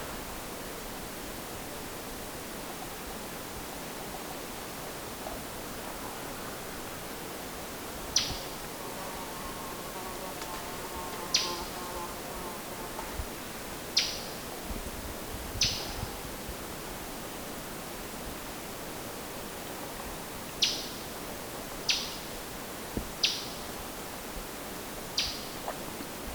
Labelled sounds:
Evergreen Forest Warbler (Bradypterus lopezi)
- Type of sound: call